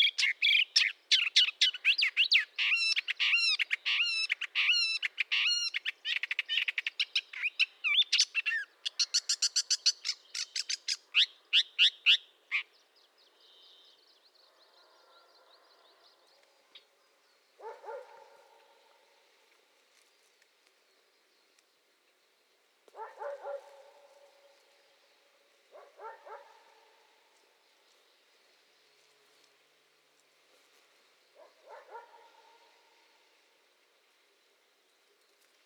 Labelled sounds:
Thick-billed Warbler (Arundinax aedon)
- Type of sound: song